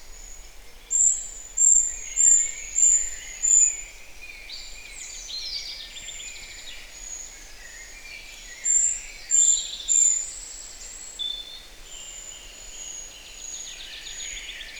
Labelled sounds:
Eurasian Treecreeper (Certhia familiaris)
- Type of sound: dawn song
- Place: Wormley Wood, Herts, United Kingdom
- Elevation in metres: 110
- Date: 2023-05-30 04:45